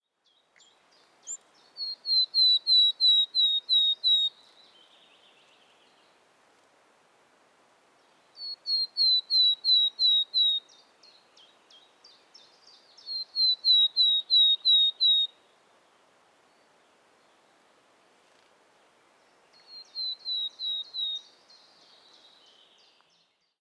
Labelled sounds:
Willow Tit (Poecile montanus)
- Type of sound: song
- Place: Võiera, Põhja-Pärnumaa Rural Municipality, Pärnu County, Estonia
- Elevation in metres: 40
- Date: 2022-05-23 06:00